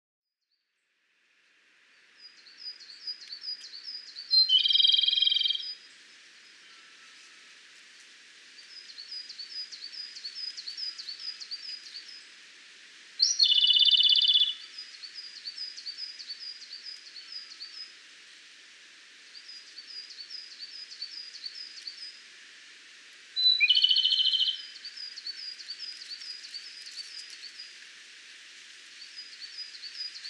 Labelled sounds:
Japanese Robin (Larvivora akahige)
- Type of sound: song
- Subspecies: akahige
- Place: Aizanke mountain road, Asahikawa region, Japan
- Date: 2015-06-01 11:30